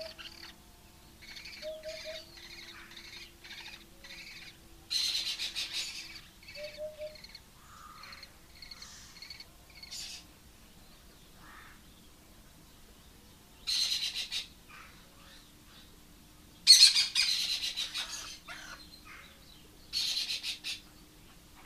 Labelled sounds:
Lesser Kestrel (Falco naumanni)